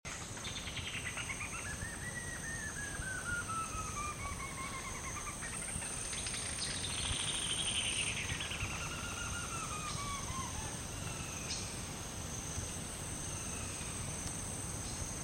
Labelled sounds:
Amazonian Barred Woodcreeper (Dendrocolaptes certhia)
- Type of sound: improvisational singing
- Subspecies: certhia
- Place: San Carlos del Rio Negro, Amazonas, Venezuela
- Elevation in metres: 119
- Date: 1985-04-14
- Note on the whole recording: Foraging pair; "large reddish bill."